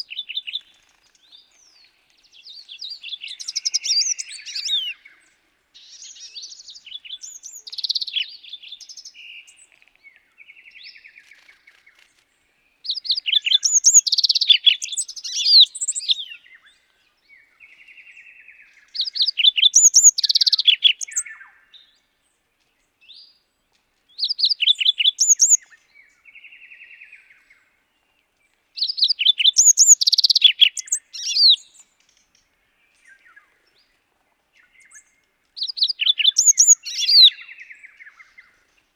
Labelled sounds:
Streaky Seedeater (Crithagra striolata)
- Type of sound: song